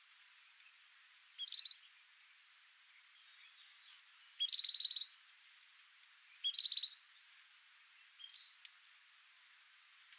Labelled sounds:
Atlantic Canary (Serinus canaria)
- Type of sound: call
- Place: Isla de la Gomera (near Alajeró), Santa Cruz de Tenerife, Canarias, Spain
- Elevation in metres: 800
- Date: 2019-02-26 12:30